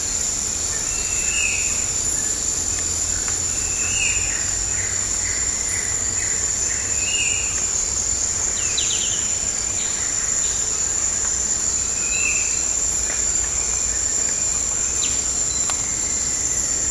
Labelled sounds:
Black-capped Becard (Pachyramphus marginatus)
- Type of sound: call